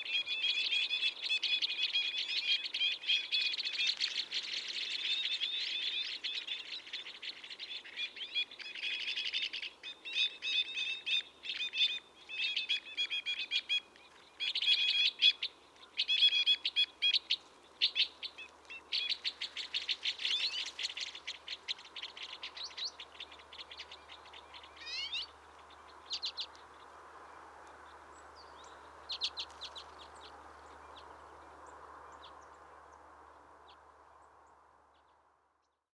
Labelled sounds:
Two-barred Crossbill (Loxia leucoptera)
- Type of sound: call